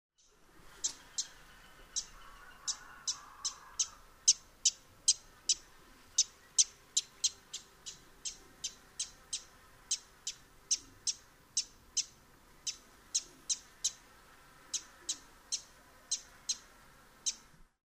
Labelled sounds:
Wilson's Warbler (Cardellina pusilla)
- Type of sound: call
- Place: Unión Reforma, San Marcos, Guatemala
- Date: 2024-02-15 07:00